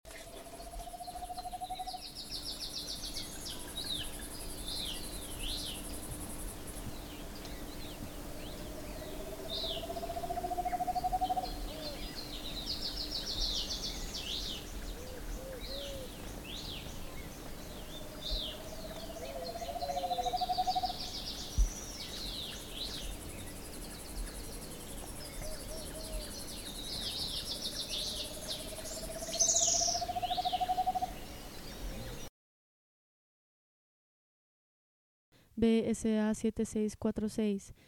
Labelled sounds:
Undulated Antpitta (Grallaria squamigera)